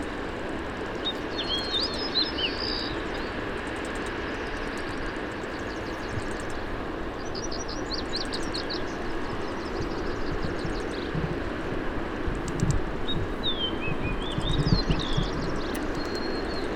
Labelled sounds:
Lazuli Bunting (Passerina amoena)
- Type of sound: song